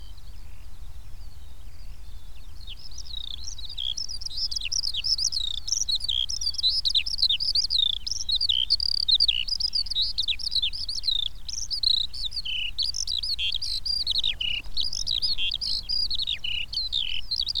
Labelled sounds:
Eurasian Skylark (Alauda arvensis)
- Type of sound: song
- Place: Great Britain (near Castleton), Derbyshire, England, United Kingdom
- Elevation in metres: 420
- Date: 2020-05-09 04:00